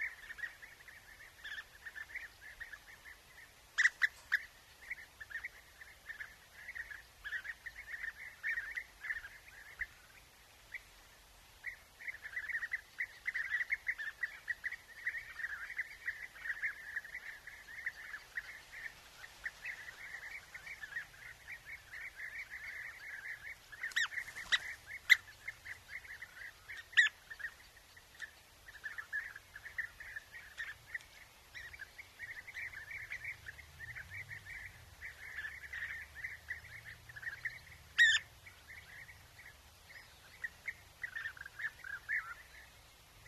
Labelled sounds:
European Bee-eater (Merops apiaster)